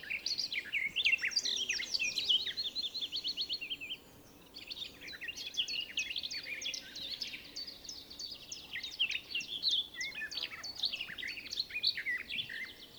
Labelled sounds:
Garden Warbler (Sylvia borin)
- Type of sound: song